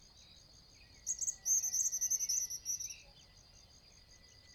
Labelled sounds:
Tropical Kingbird (Tyrannus melancholicus)
- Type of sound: song
- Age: adult
- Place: Departamento Colón, Entre Ríos, Argentina
- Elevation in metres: 10
- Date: 2020-12-20 20:30